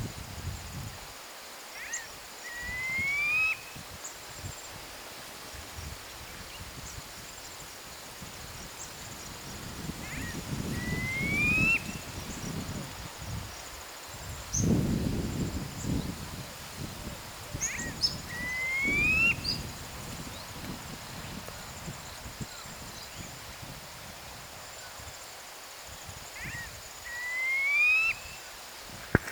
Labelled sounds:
Brown Quail (Synoicus ypsilophorus)
- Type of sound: song
- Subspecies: raaltenii
- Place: Assalaino, Lautem, East Timor
- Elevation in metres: 480
- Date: 2013-04-14 17:30